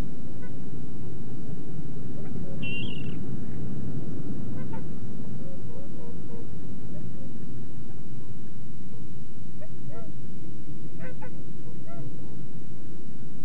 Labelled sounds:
Water Rail (Rallus aquaticus)
- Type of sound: nocturnal flight call